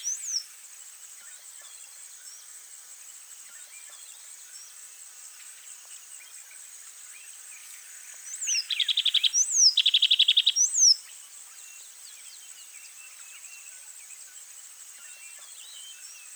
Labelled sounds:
Golden-breasted Bunting (Emberiza flaviventris)
- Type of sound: song